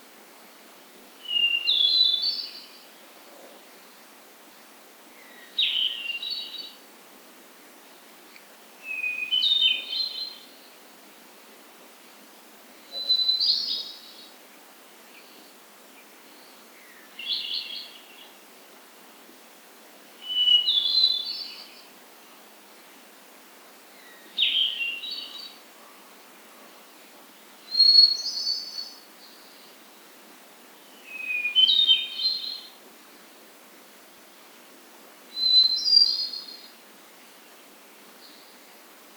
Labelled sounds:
Hermit Thrush (Catharus guttatus)
- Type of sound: song